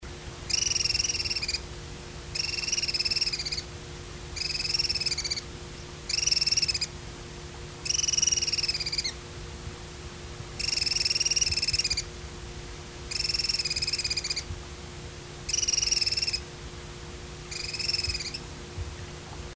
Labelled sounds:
Maquis Canastero (Asthenes heterura)
- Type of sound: call
- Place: Salta: Finca El Candado, Argentina
- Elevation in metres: 2920
- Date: 2009-03-27 17:15
- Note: Tape ref. A 48-52